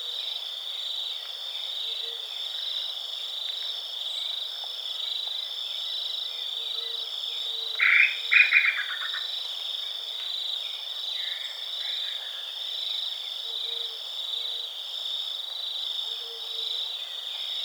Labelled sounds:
Tataupa Tinamou (Crypturellus tataupa)
- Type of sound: song